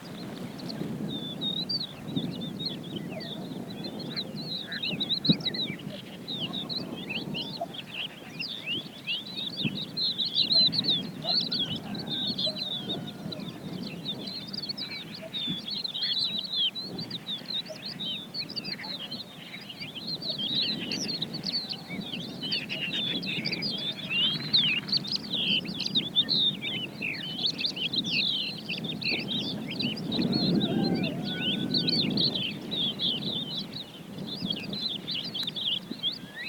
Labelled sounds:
Crested Lark (Galerida cristata)
- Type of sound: song
- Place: El Condado (near El Rocío), Huelva, Andalucía, Spain
- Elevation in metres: 0
- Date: 2019-03-25 06:51